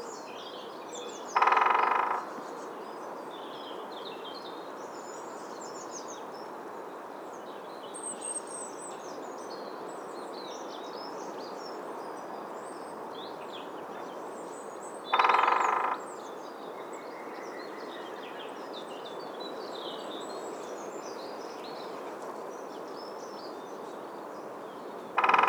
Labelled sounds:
Great Spotted Woodpecker (Dendrocopos major)
- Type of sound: drumming